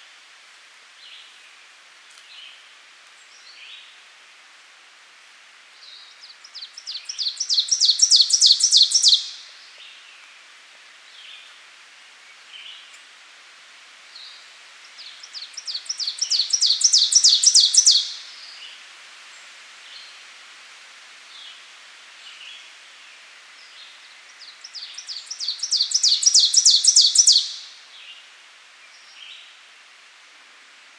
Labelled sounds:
Ovenbird (Seiurus aurocapilla)
- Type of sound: song